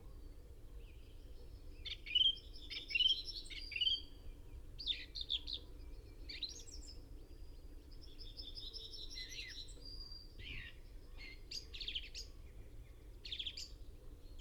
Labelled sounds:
Song Thrush (Turdus philomelos)
- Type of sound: song